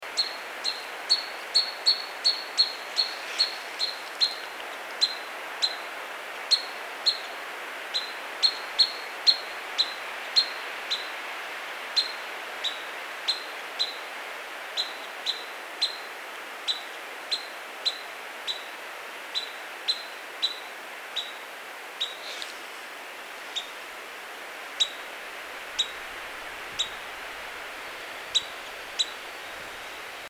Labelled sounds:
Pygmy Nuthatch (Sitta pygmaea)
- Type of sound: call
- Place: Mt Pinos, Ventura County, California, United States
- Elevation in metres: 2700
- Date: 2015-05-05 14:20